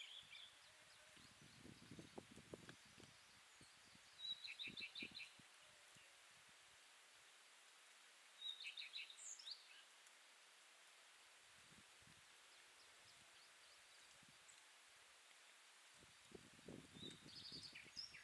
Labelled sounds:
Common Redstart (Phoenicurus phoenicurus)